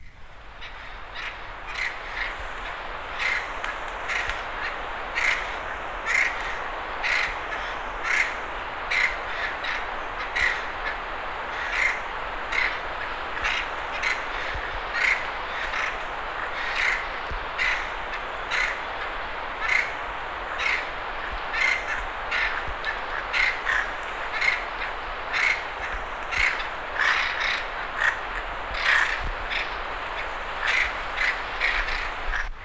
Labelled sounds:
Blue-banded Toucanet (Aulacorhynchus coeruleicinctis)
- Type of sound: song
- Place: Manu Andean Slope, Cuzco, Peru
- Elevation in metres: 1000
- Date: 1995-06-27 13:00
- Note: ID certainty 100%. (Archiv. tape 30 side A track 9 seq. A)